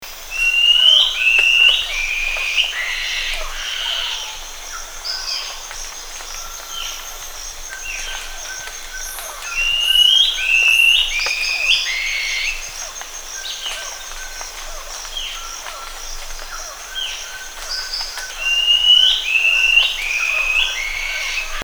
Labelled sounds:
White-throated Antbird (Oneillornis salvini)
- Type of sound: canto
- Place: Abunã - Transecto 09 - ME, Porto Velho-RO, Rondônia, Brazil
- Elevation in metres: 140
- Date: 2015-11-04 07:05